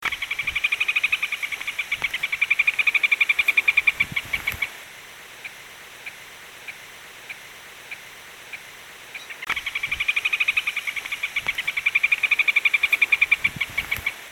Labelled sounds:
Rufous Hornero (Furnarius rufus)
- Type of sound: call
- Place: Santana do Riacho, Minas Gerais, Brazil
- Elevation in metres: 850
- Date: 2018-03-02 07:00